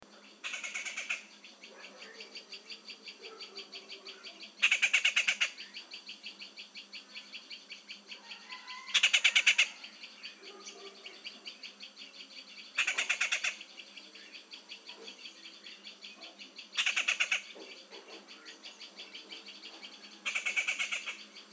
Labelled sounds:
Rufous Treepie (Dendrocitta vagabunda)
- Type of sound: call, song
- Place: Aldona, North Goa, Goa, India
- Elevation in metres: 0
- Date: 2012-10-14 19:03